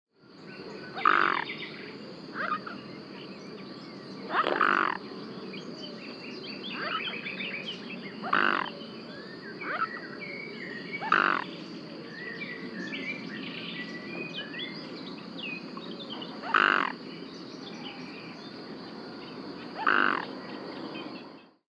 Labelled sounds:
Mute Swan (Cygnus olor)
- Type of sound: call
- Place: Villars-les-Dombes, Ain, Rhône-Alpes, France
- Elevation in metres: 280
- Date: 2011-05-21